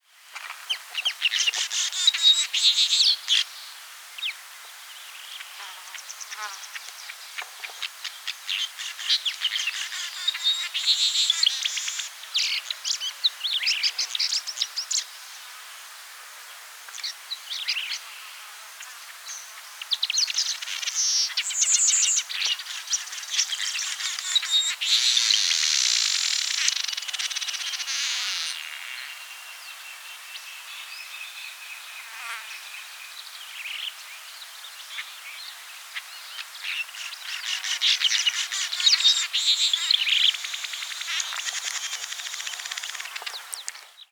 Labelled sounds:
Southern Masked Weaver (Ploceus velatus)
- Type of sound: song
- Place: Skitterykloof, South Africa
- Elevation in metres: 550
- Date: 2015-10-24 11:00